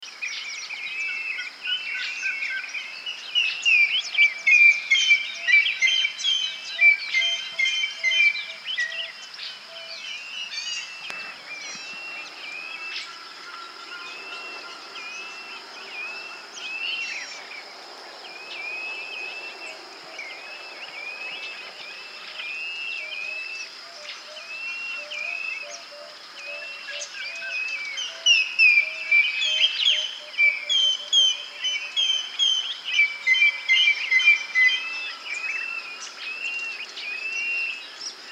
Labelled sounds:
African Grey Hornbill (Lophoceros nasutus)
- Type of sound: song
- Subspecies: epirhinus
- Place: Lake Manyara NP various locations, Babati, Arusha Region, Tanzania
- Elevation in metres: 1000
- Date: 2017-10-31 06:41